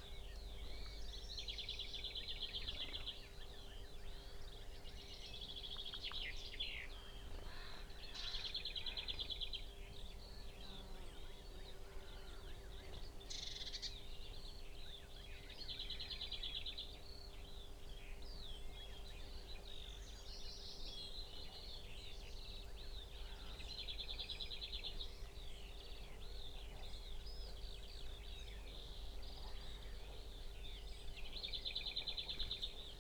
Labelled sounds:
Willow Warbler (Phylloscopus trochilus)